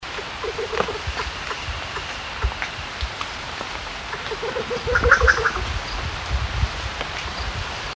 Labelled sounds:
Andean Motmot (Momotus aequatorialis)
- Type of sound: call
- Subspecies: aequatorialis
- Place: Risaralda: Fizebar, Retiro (near Medellín), Colombia
- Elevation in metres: 2300
- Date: 1994-06-13 06:37
- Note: Humid secondary forest. Ref.: NK LXXXA 305, 308-309. Obviously not seen as it was identified to Sickle-winged Guan at the time